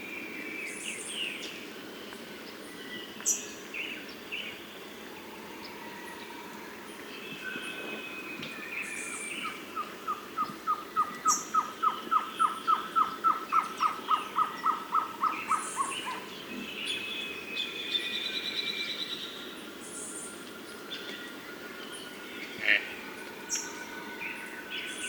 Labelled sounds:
Surucua Trogon (Trogon surrucura)
- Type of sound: song